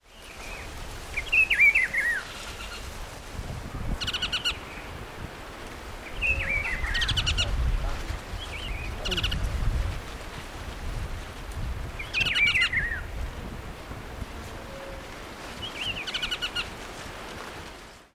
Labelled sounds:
Yellow-tufted Woodpecker (Melanerpes cruentatus)
- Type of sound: call
- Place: Rio Grande forest reserve, Bolívar, Venezuela
- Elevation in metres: 160
- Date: 2008-03-14 00:00